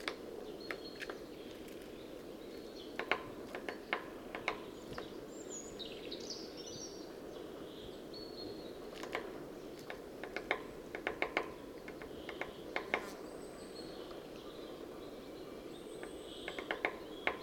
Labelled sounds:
Lesser Spotted Woodpecker (Dryobates minor)